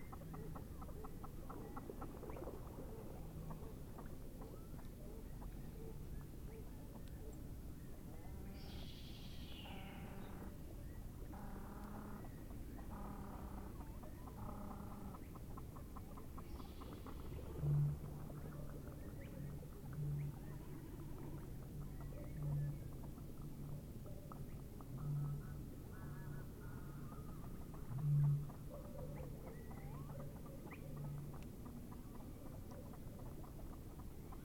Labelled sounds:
Eurasian Bittern (Botaurus stellaris)
- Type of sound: song